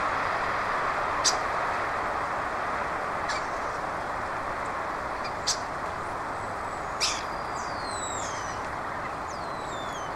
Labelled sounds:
Common Starling (Sturnus vulgaris)
- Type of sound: song